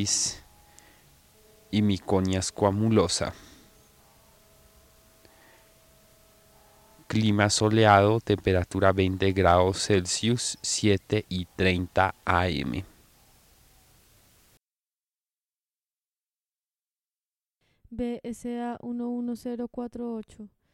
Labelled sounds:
Golden-bellied Starfrontlet (Coeligena bonapartei)